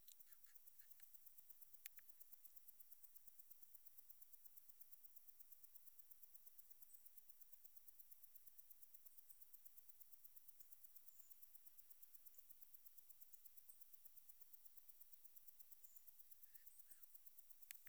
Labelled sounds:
Common Green Grasshopper (Omocestus viridulus)
- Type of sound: calling song
- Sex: male
- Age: adult
- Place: Grand Est, Haut-Rhin, Route des Crêtes, Saint-Amarin, Thann-Guebwiller, France
- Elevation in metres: 1213
- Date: 2022-07-29